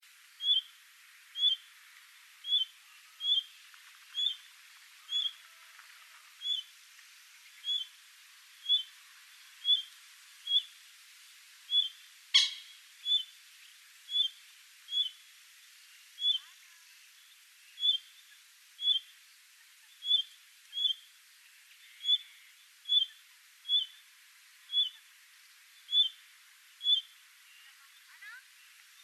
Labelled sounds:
Red-breasted Flycatcher (Ficedula parva)
- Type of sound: call
- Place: Mehtar Kalateh, Golestan Province, Iran
- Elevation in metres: -20
- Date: 2019-04-24 17:00